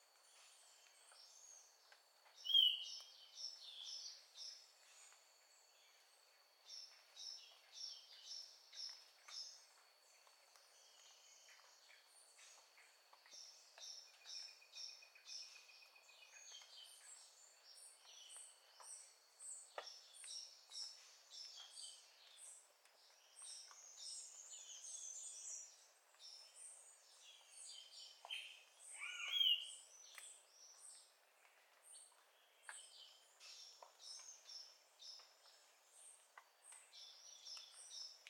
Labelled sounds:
Ochre-breasted Antpitta (Grallaricula flavirostris)
- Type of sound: song